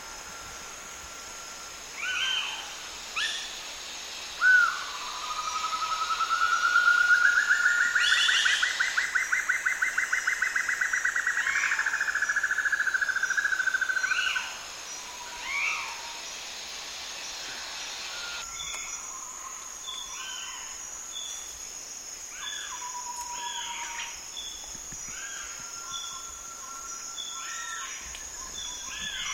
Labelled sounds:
Banded Broadbill (Eurylaimus javanicus)
- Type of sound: call
- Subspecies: brookei
- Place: Tabin Wildlife Preserve, Lahad Datu, Sabah, Malaysia
- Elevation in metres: 280
- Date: 2013-08-24 07:00